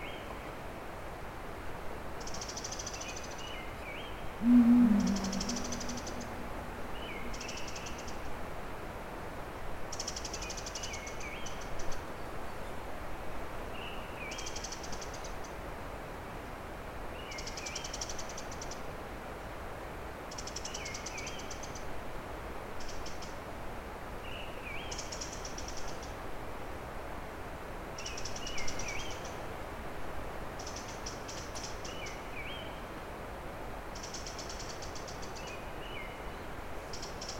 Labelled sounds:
Blakiston's Fish Owl (Bubo blakistoni)
- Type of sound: call